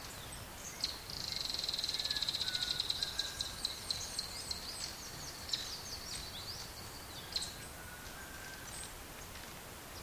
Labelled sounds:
Streaked Tuftedcheek (Pseudocolaptes boissonneautii)
- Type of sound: song
- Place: Soatá, Alto Onzaga, Santander, Colombia
- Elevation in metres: 2500
- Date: 2005-10-04 6:23